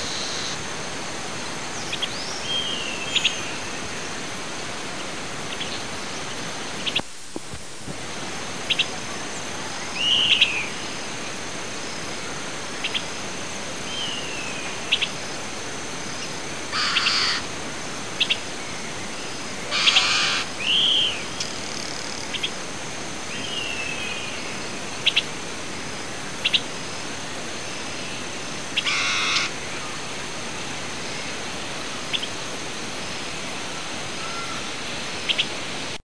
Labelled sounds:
Forbes's Blackbird (Anumara forbesi)